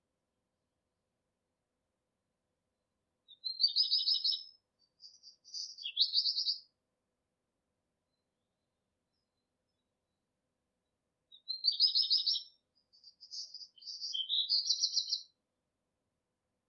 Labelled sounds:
Black Redstart (Phoenicurus ochruros)
- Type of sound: song
- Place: Arrondissement de Lyon (near Champagne-au-Mont-d'Or), Rhône, Auvergne-Rhône-Alpes, France
- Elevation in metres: 280
- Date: 2024-04-14 05:30